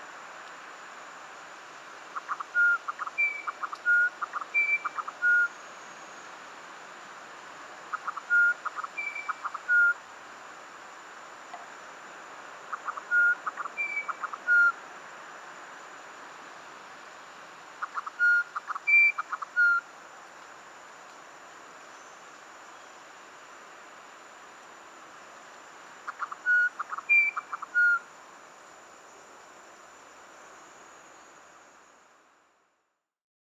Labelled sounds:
Song Wren (Cyphorhinus phaeocephalus)
- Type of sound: song